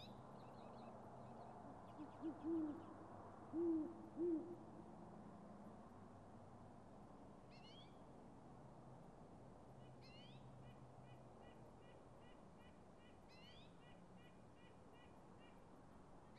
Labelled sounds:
Great Horned Owl (Bubo virginianus)
- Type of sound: call